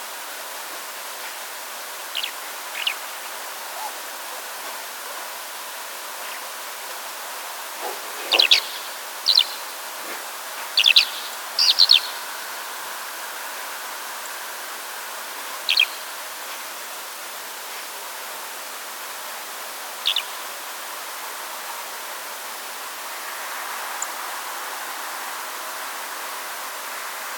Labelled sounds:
Eurasian Skylark (Alauda arvensis)
- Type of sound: nocturnal flight call